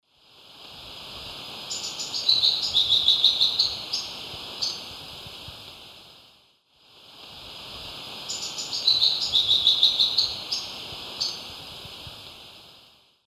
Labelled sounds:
Grey-throated Leaftosser (Sclerurus albigularis)
- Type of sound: call
- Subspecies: zamorae
- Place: Morona-Santiago: w-slope Cord. de Cutucú, Ecuador
- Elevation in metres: 1250
- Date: 2002-08-14 06:10